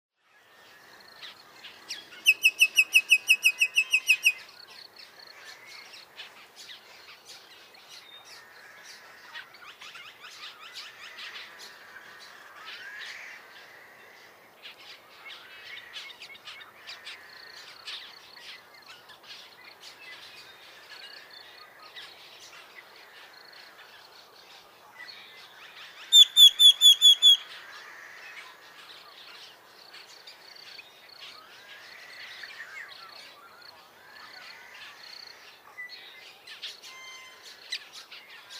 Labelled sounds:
Great-tailed Grackle (Quiscalus mexicanus)
- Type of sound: call, song
- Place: Jacumba Hot Springs, pond and marsh, San Diego County, California, United States
- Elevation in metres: 850
- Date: 2015-04-28 13:09
- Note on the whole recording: single bird making calls and song on tree overlooking marsh with a Tricolored Blackbird colony, much smaller numbers of Red-winged Blackbird there also